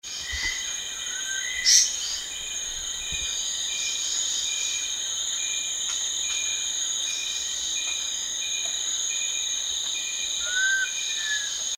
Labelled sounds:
Fire-crested Alethe (Alethe castanea)
- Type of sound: song
- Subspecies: castanea
- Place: Korup National Park, Cameroon
- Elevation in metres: 100
- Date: 2012-03-29
- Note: Skulking bird keeping to the undergrowth